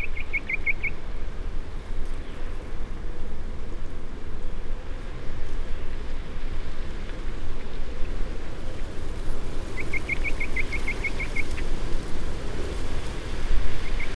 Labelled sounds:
Eastern Rock Nuthatch (Sitta tephronota)
- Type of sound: song